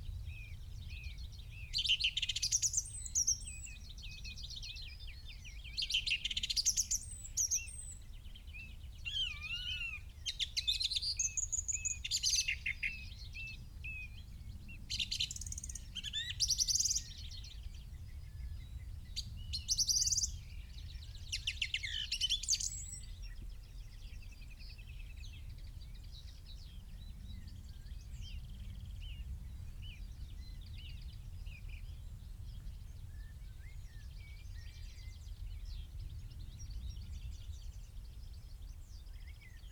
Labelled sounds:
Song Thrush (Turdus philomelos)
- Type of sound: song